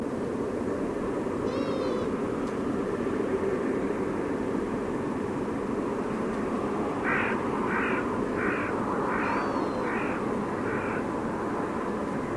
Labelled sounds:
Long-eared Owl (Asio otus)
- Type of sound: call
- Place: Driel, Overbetuwe, Gelderland, Netherlands
- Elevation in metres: 10
- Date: 2018-04-17 05:40